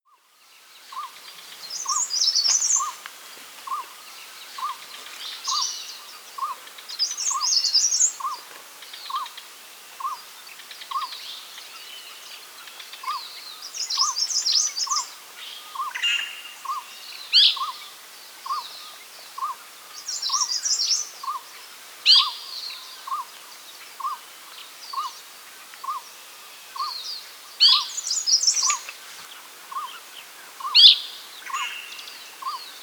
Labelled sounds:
Davison's Leaf Warbler (Phylloscopus intensior)
- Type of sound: call, song
- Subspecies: muleyitensis
- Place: Doi Pha Hom Pok National Park (Doi Lang East), Thailand
- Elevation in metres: 1800
- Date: 2020-12-18 06:54